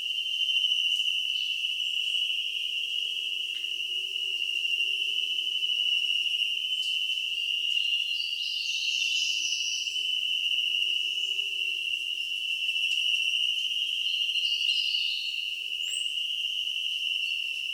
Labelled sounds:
Golden-breasted Fruiteater (Pipreola aureopectus)
- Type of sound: call